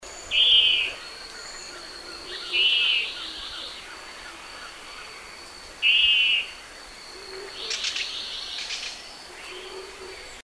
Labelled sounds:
Mangrove Vireo (Vireo pallens)
- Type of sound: call
- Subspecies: semiflavus
- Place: Tikal National Park, old airstrip, Peten, Guatemala
- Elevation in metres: 240
- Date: 2013-03-11 07:00
- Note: Several birds seen next to the airstrip where the mangroves and the ponds are